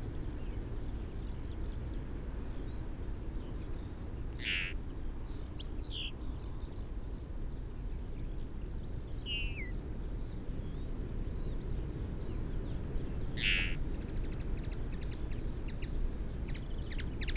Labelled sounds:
Common Linnet (Linaria cannabina)